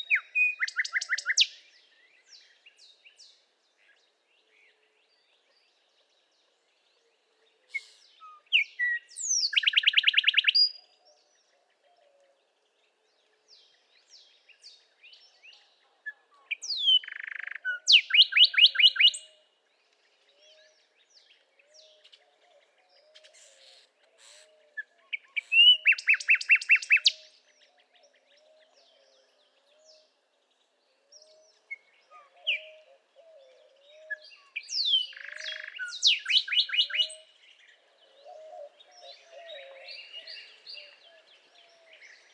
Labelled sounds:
Sinaloa Wren (Thryophilus sinaloa)
- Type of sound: song